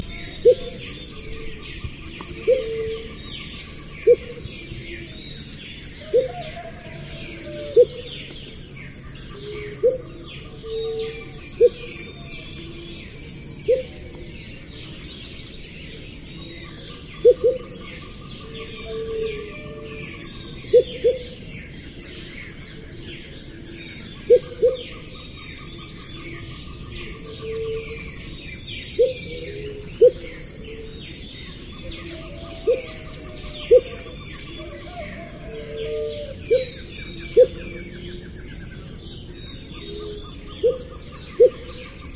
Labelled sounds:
Andean Motmot (Momotus aequatorialis)
- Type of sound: call
- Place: Hotel Tinamú Birding Nature Reserve, Colombia
- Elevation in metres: 1000
- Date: 2016-08-19 06:30